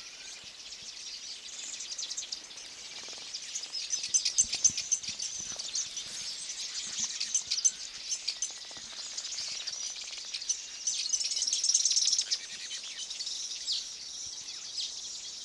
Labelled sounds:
Southern Red Bishop (Euplectes orix)